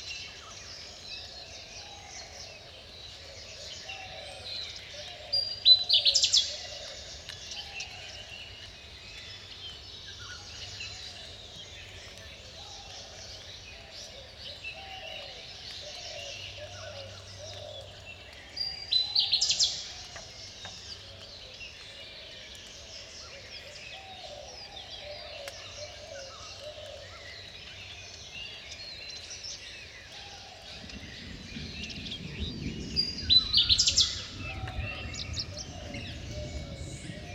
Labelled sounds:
Pale-footed Bush Warbler (Urosphena pallidipes)
- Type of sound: song